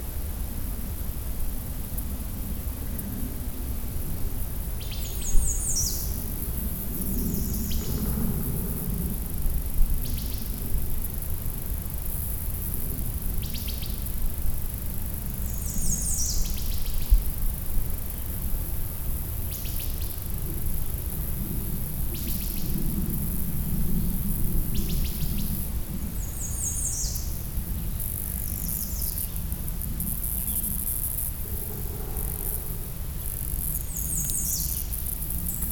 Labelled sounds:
American Redstart (Setophaga ruticilla)
- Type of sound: song